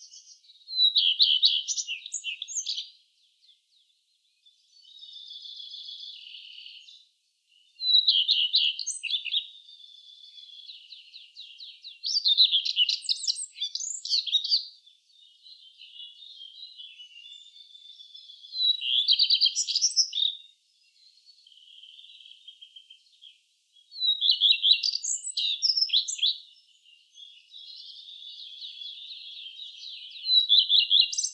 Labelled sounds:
Common Redstart (Phoenicurus phoenicurus)
- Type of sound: song